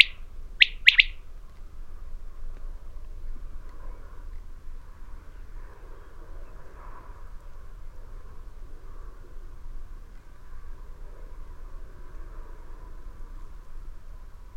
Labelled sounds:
Common Quail (Coturnix coturnix)
- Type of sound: call